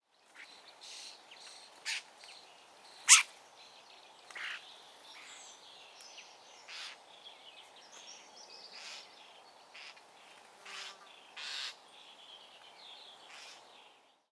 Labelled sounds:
Common Starling (Sturnus vulgaris)
- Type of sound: call
- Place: Tori, Tori Parish, Pärnu maakond, Estonia
- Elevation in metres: 20
- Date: 2023-06-25 06:00